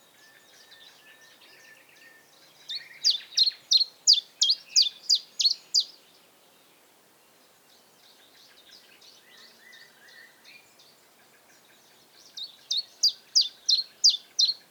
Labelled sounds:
Common Chiffchaff (Phylloscopus collybita)
- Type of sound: song